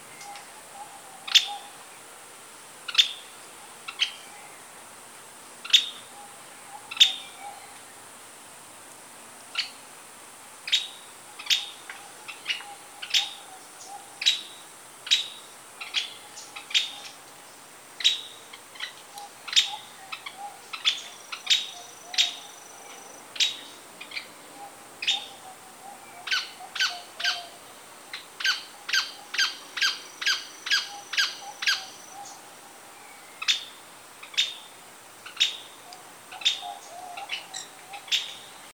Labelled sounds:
Ochre-bellied Flycatcher (Mionectes oleagineus)